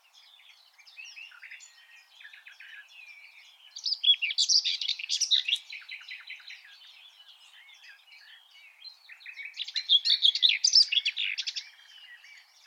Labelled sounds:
Common Whitethroat (Curruca communis)
- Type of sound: song